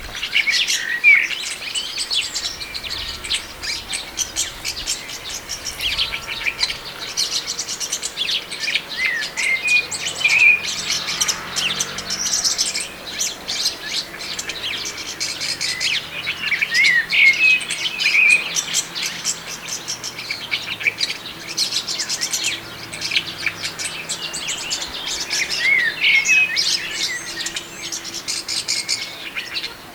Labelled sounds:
Rosy Starling (Pastor roseus)
- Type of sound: song
- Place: Venthône, Sierre, Valais, Switzerland
- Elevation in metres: 750
- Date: 2020-06-01 13:30